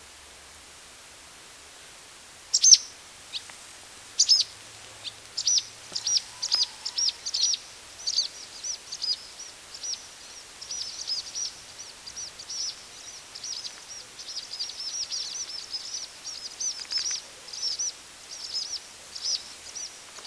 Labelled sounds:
Barn Swallow (Hirundo rustica)
- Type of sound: alarm call